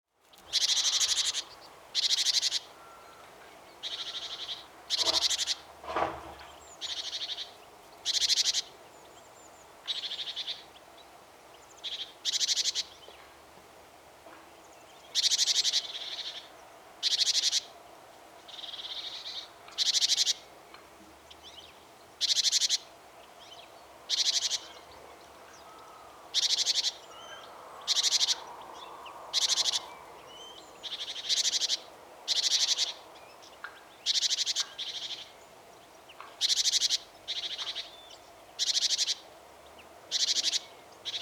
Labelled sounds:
Great Tit (Parus major)
- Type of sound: alarm call
- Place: Cordes-sur-Ciel, Tarn, Occitanie, France
- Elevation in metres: 280
- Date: 2022-02-05 10:30
- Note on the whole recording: High-pass filtered. sd702 + pro mini parabolic + pluggy em172